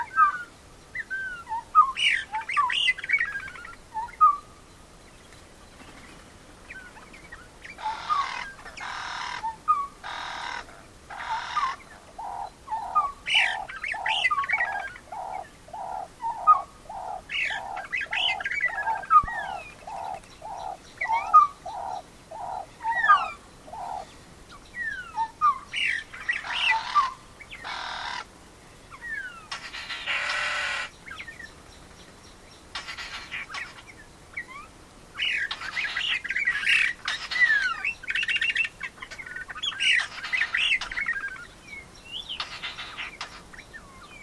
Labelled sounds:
Pale-winged Starling (Onychognathus nabouroup)
- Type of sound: call
- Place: Graaff-Reinet, Western District, Eastern Cape, South Africa
- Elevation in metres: 950
- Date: 2020-10-23 09:00